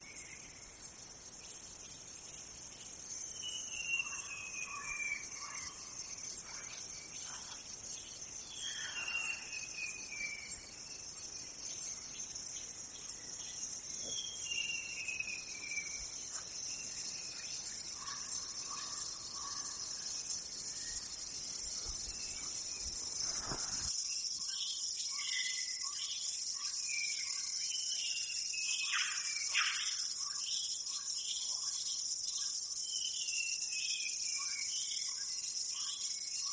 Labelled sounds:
Rufous-crowned Babbler (Malacopteron magnum)
- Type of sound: call, song
- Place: Endau, Mersing, Johor, Malaysia
- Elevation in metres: 30
- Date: 2015-03-12 07:30